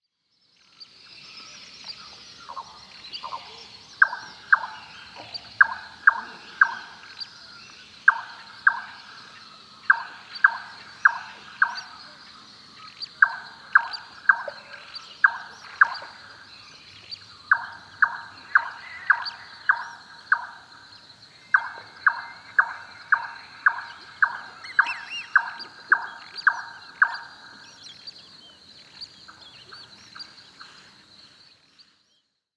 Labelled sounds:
Large-tailed Nightjar (Caprimulgus macrurus)
- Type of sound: song
- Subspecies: schlegelii
- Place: Twelve Mile Lagoon, Lakefield National Park, Queensland, Australia
- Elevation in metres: 50
- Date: 2018-09-04 05:00